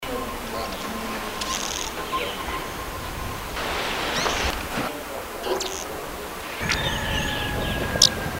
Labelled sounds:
Square-tailed Saw-wing (Psalidoprocne nitens)
- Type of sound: call
- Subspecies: nitens
- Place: Bandjoun Palace, Bandjoun, Cameroon
- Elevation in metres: 1525
- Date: 2012-04-01
- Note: Several birds flying around the Bandjoun Palace